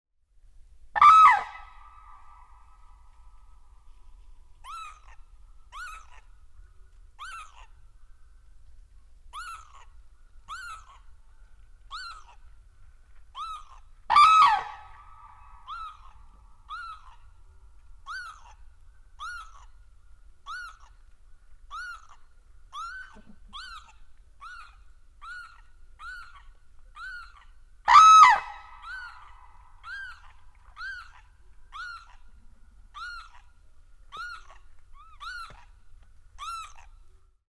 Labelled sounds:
Common Crane (Grus grus)
- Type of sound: call, flight call, song
- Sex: female, male
- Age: adult
- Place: Gmina Kampinos (near Kampinos), warszawski zachodni, mazowieckie, Poland
- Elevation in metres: 90
- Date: 2020-04-12 20:00